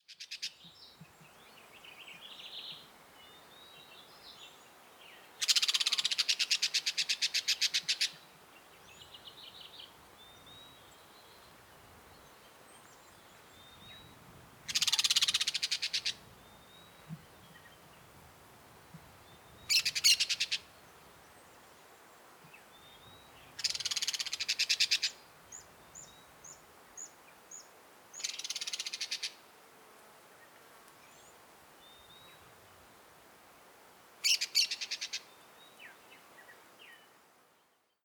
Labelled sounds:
Yellow-chevroned Parakeet (Brotogeris chiriri)
- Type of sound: call
- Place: Florida, Santa Cruz, Bolivia
- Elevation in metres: 1100
- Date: 2015-08-28 12:30